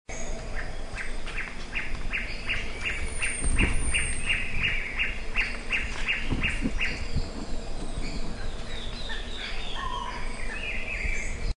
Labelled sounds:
Grey Antbird (Cercomacra cinerascens)
- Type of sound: call, song
- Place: Tucuruí dam, right bank of the lake, Brazil
- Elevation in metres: 100
- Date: 2006-11-28 07:00